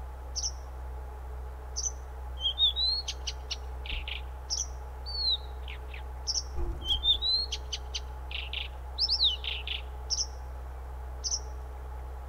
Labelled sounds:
Blyth's Reed Warbler (Acrocephalus dumetorum)